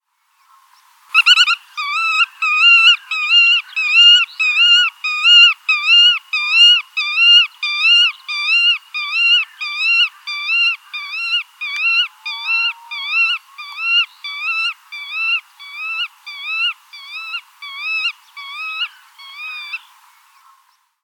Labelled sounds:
Black-tailed Godwit (Limosa limosa)
- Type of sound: song
- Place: Fuhlensee, Dithmarschen, Schleswig-Holstein, Germany
- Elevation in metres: 0
- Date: 2011-04-23
- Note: above partly uncultivated pastures